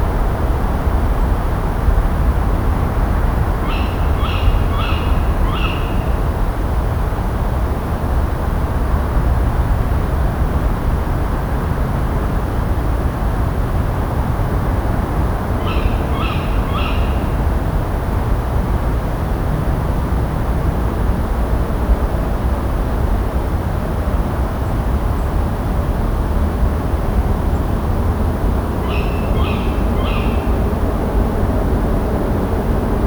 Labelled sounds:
Tawny Owl (Strix aluco)
- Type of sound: call